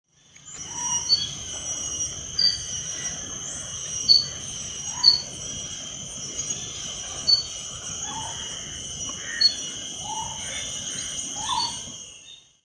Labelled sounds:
Sakhalin Leaf Warbler (Phylloscopus borealoides)
- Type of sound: call
- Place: Sungei Buloh Wetland Reserve, Singapore
- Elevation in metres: 0
- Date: 2021-03-01 09:00